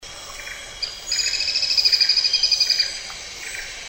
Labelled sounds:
Grey-capped Pygmy Woodpecker (Yungipicus canicapillus)
- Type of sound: call
- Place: Sungai Wain Protection Forest, East Kalimantan, Borneo, Indonesia
- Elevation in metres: 50
- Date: 2005-04-25
- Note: Late afternoon. Primary forest in unburned part